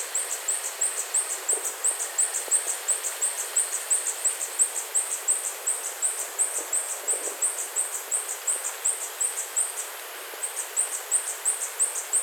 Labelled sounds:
Violet-headed Hummingbird (Klais guimeti)
- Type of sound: song